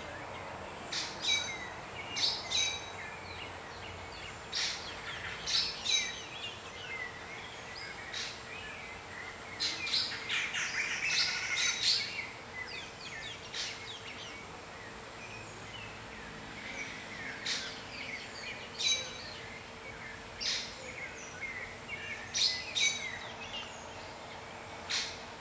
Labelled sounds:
Black-headed Saltator (Saltator atriceps)
- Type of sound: song